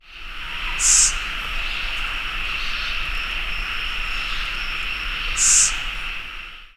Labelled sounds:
Collared Scops Owl (Otus lettia)
- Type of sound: begging call
- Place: Taiwan (near Jiji), Nantou County, Taiwan Province, Taiwan
- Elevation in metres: 240
- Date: 2020-08-07 22:40